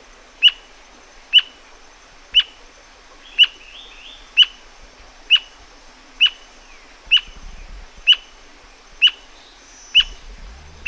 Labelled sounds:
Brasilia Tapaculo (Scytalopus novacapitalis)
- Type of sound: song